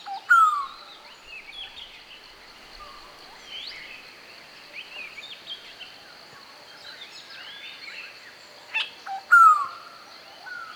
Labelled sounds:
Black-hooded Oriole (Oriolus xanthornus)
- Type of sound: song